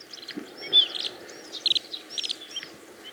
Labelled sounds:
Temminck's Stint (Calidris temminckii)
- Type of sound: flight call
- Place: Saint-Laurent-d'Aigouze, Gard, Occitanie, France
- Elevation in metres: 0
- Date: 2017-07-30 06:30